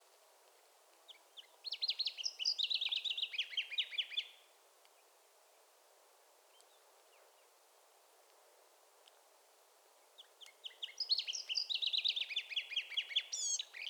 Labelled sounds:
Taiga Flycatcher (Ficedula albicilla)
- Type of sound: song
- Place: Dzhidinsky District, Buryatiya Republits, Russian Federation
- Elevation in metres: 1400
- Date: 2019-05-30 18:30